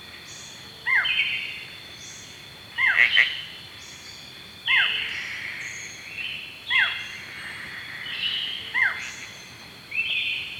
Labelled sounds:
Barred Forest Falcon (Micrastur ruficollis)
- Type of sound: song